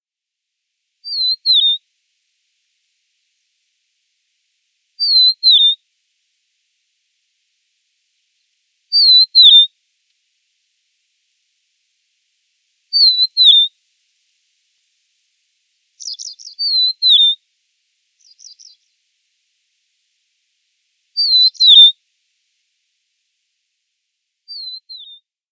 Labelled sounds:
Rufous-naped Lark (Mirafra africana)
- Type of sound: call
- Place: JB Marks Local Municipality, Southern DC, North West, South Africa
- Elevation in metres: 1400
- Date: 2019-08-15 09:00
- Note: Calling from fence post